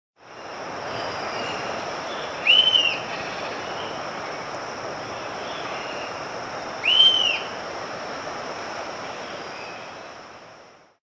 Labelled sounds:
Nutting's Flycatcher (Myiarchus nuttingi)
- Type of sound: call
- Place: El Salvador Icacal, La Union department, El Salvador
- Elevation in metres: 5
- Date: 2008-05-15